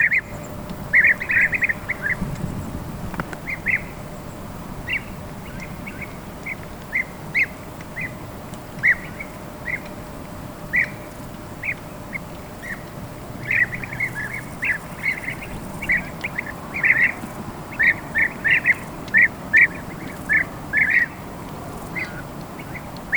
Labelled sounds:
European Bee-eater (Merops apiaster)
- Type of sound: call